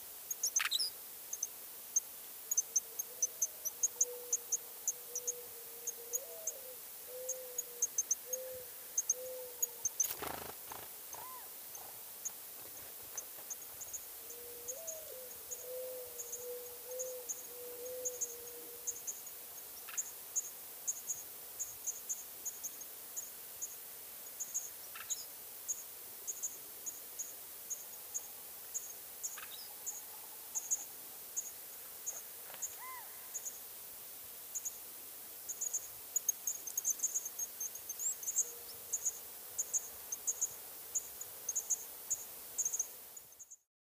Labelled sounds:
Black-throated Sparrow (Amphispiza bilineata)
- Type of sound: call